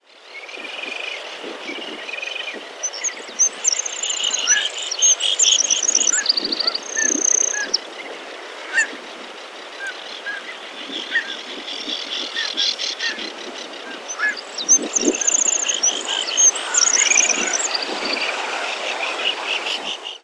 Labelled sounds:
Pacific Wren (Troglodytes pacificus)
- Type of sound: song
- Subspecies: alascensis
- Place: St. Paul Island, Alaska, United States
- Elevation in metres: 7
- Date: 2012-06-19 13:41